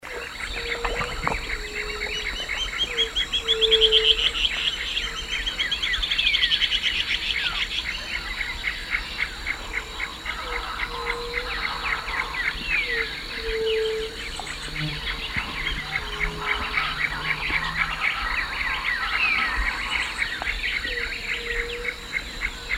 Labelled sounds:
Band-tailed Antbird (Hypocnemoides maculicauda)
- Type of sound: song
- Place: Transpantaneira south of Pixaim, MT, Brazil
- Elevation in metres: 110
- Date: 2000-09-20 06:03
- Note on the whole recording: in thick riparian vegatation beside open water